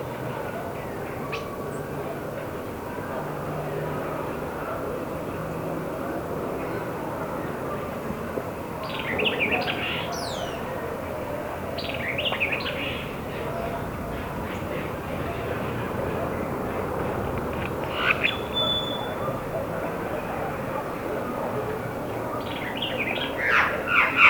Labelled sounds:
Great-tailed Grackle (Quiscalus mexicanus)